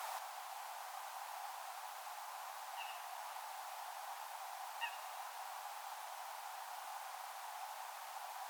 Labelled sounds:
Eurasian Coot (Fulica atra)
- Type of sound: flight call
- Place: Siebentischwald, Augsburg, Bavarian Swabia, Bavaria (rew-SÜD-nord-2tan), Germany
- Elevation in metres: 500
- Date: 2016-03-09 18:30